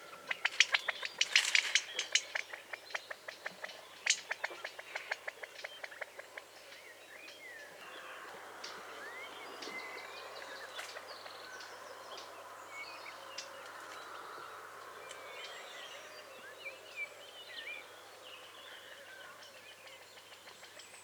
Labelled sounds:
California Quail (Callipepla californica)
- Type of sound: alarm call, call
- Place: Aghione, Haute-Corse, Corse, France
- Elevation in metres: 70
- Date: 2019-04-07 06:30